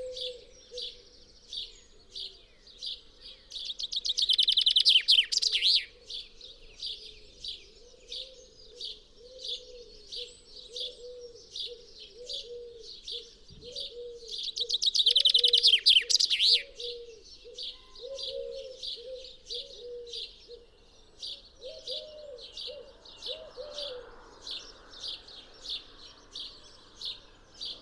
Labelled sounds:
Common Chaffinch (Fringilla coelebs)
- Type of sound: song